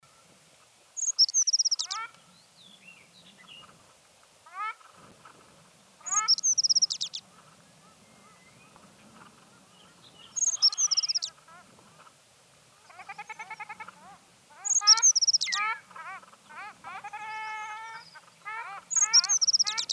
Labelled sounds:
Brown Accentor (Prunella fulvescens)
- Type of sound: call, song
- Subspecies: dahurica
- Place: Khokh (Khukh) Lake area, Gurvanbulag, Bayankhongor, Mongolia
- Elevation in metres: 2600
- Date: 2019-06-02 05:23